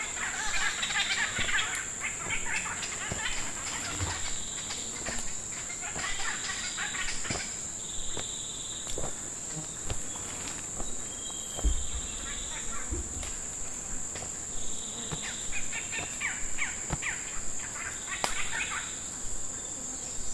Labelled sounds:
Swamp Palm Bulbul (Thescelocichla leucopleura)
- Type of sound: song